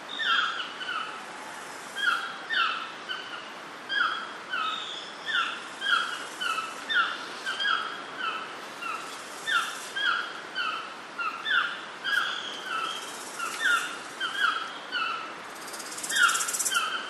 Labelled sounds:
Yellow-throated Toucan (Ramphastos ambiguus)
- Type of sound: song